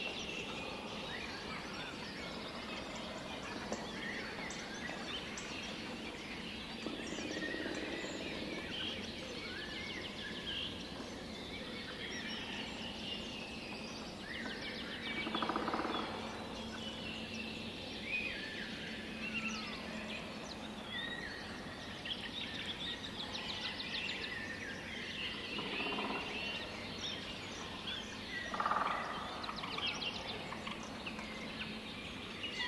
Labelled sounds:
Common Wood Pigeon (Columba palumbus)